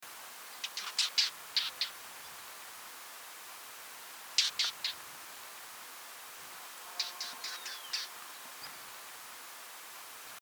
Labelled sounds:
Buff-streaked Chat (Campicoloides bifasciatus)
- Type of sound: call
- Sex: male
- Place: nr Daggakraal, Pixley Ka Seme Local Municipality, Eastvaal District Council, Mpumalanga, South Africa
- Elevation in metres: 1800
- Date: 2019-11-04 08:44